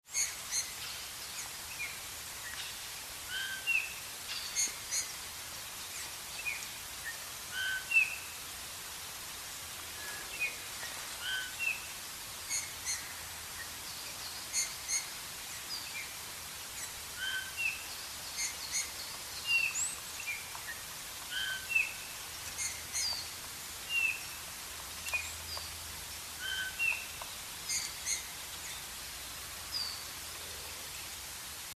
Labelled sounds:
Eurasian Bullfinch (Pyrrhula pyrrhula)
- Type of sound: song
- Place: Königstuhl Heidelberg, Germany
- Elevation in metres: 550
- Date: 2019-02-20 13:22